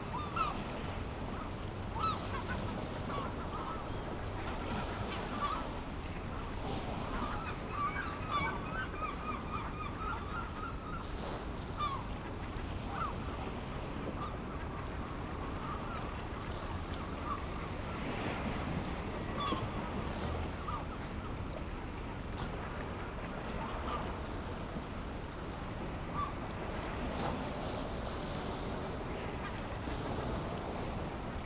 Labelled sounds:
European Herring Gull (Larus argentatus)